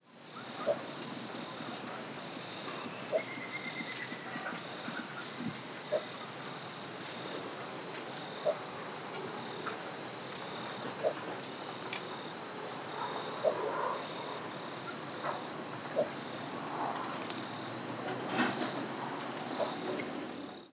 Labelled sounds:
Little Bittern (Ixobrychus minutus)
- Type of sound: call
- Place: Ribeira do Almagem Zona Norte, Tavira, Faro, Portugal
- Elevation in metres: 10
- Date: 2021-03-18 18:04